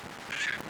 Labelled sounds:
Caspian Tern (Hydroprogne caspia)
- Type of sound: call
- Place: Arrondissement d'Arles (near Arles), Bouches-du-Rhone, Provence-Alpes-Côte d'Azur, France
- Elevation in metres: 0
- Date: 2022-04-15 09:00